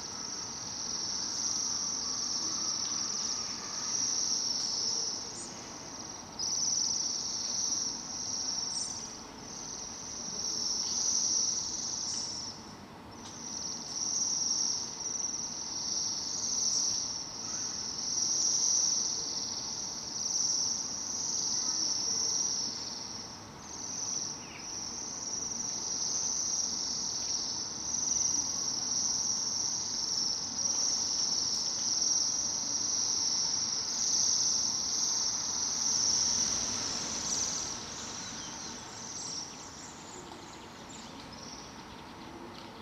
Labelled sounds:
Bohemian Waxwing (Bombycilla garrulus)